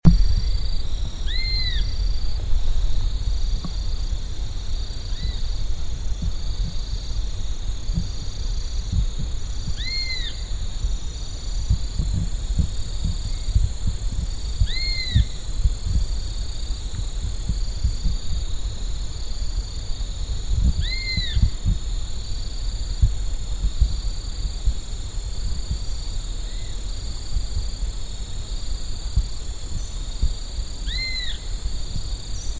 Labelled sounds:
Cliff Flycatcher (Hirundinea ferruginea)
- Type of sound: call
- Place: FLONA da Ipanema, Ipero, Brazil
- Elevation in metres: 550
- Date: 2011-05-19 11:00
- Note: FNJV 30334